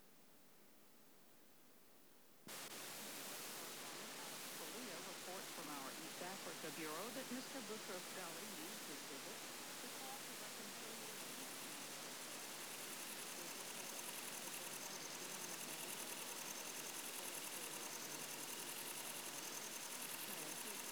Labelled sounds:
Anelytra symfioma
- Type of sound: calling song
- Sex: male
- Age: adult
- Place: Nakhon Ratchasima, Pak Chong (western suburbs), Thailand
- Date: 1995-07-14 23:00
- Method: studio recording